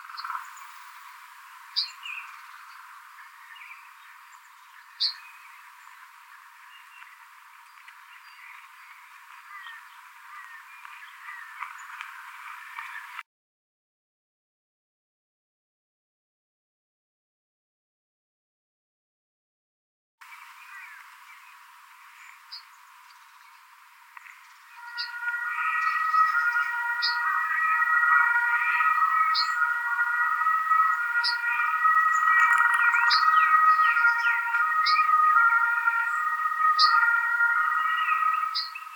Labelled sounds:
Yellowhammer (Emberiza citrinella)